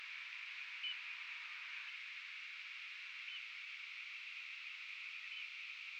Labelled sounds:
Eurasian Oystercatcher (Haematopus ostralegus)
- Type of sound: nocturnal flight call
- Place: Augan, Morbihan, Bretagne, France
- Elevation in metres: 90
- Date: 2020-04-26 23:30
- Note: Arenaria interpres ?